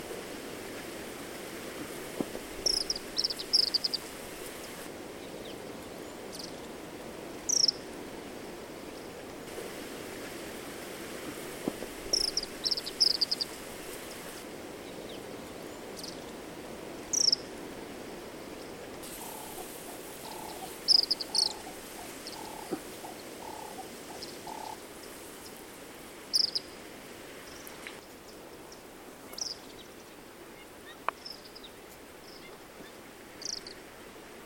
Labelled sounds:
African Palm Swift (Cypsiurus parvus)
- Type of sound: call
- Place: Manyoni, Singida, Tanzania
- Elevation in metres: 1400
- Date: 2014-08-29 08:45
- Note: A group of bird hunting and chasing each other over a pond where they would also drink. Several intervals shortened (original recording is 6:06 min long)